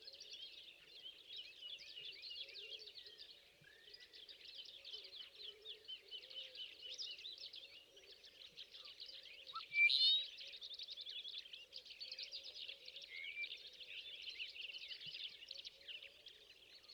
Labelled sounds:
Dupont's Lark (Chersophilus duponti)
- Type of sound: call